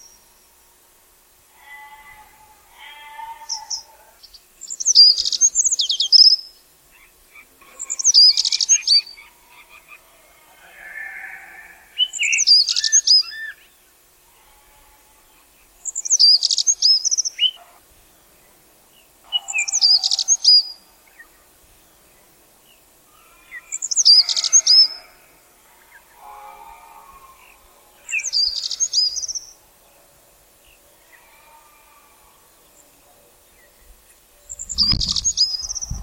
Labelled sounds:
Brown Accentor (Prunella fulvescens)
- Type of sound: song